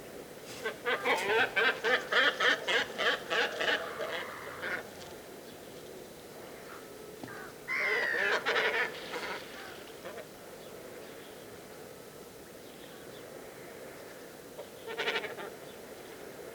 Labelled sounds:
Great Cormorant (Phalacrocorax carbo)
- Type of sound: call
- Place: Greifswald, Mecklenburg-Vorpommern, Germany
- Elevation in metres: 0
- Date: 2021-01-17 09:00
- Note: 12 Kormorants sitting in the top of 2 birches; a further one tried to landing between the others; Tascam DR-100 MkIII + 40cm parabola; wav: 48kHz; 24bit; 2m35s; mp3: 48kHz, 320kBps, 16s; no filters used